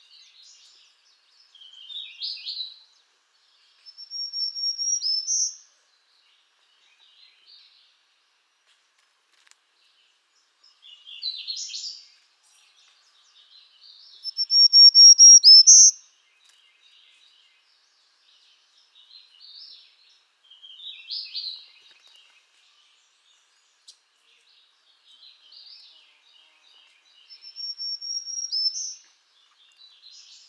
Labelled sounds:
Black-throated Green Warbler (Setophaga virens)
- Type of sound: song